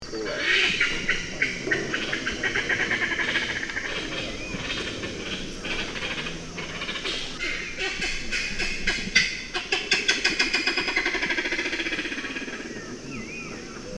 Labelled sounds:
Dark-winged Trumpeter (Psophia viridis)
- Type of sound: song
- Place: Cristalino Jungle Lodge, MT, Brazil
- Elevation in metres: 250
- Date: 2009-08-27 08:00
- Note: recorded from the top of the canopy tower